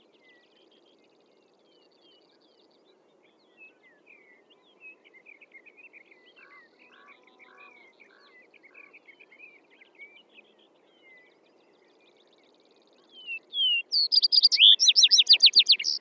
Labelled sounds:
Vesper Sparrow (Pooecetes gramineus)
- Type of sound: song